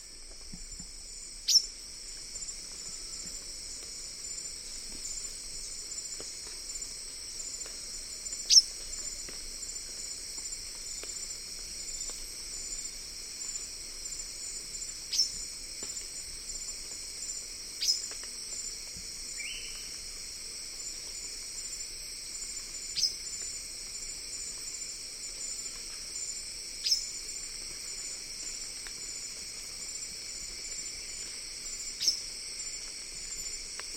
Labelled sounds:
Yellow-bellied Longbill (Toxorhamphus novaeguineae)
- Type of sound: call
- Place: Kota Waisai, Kabupaten Raja Ampat, Papua Barat, Indonesia
- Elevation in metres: 30
- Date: 2017-09-05 07:30